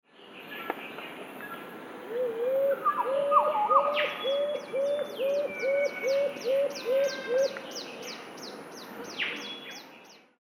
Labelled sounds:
Orange-bellied Fruit Dove (Ptilinopus iozonus)
- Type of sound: song
- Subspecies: iobiensis
- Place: Iniok, East Sepik Province, Papua New Guinea
- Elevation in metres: 45
- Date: 2010-06-14 08:15